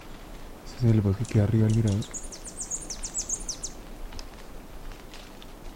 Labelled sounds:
Tyrian Metaltail (Metallura tyrianthina)
- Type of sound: song
- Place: PNN Chingaza, sector Palacio, Colombia
- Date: 2005-06-21 6:12